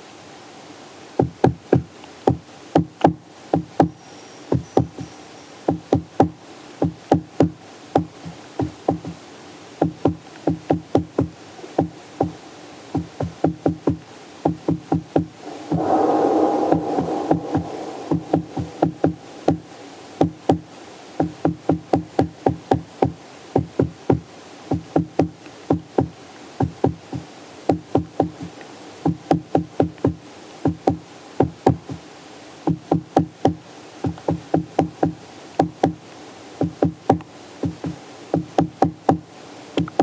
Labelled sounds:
Black Woodpecker (Dryocopus martius)
- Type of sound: drumming